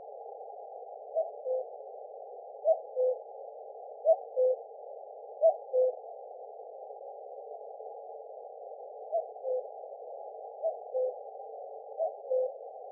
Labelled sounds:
Common Cuckoo (Cuculus canorus)
- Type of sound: song